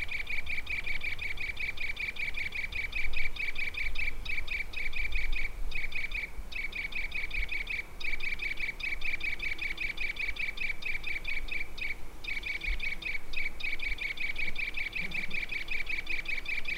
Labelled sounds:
Ruby-crowned Kinglet (Corthylio calendula)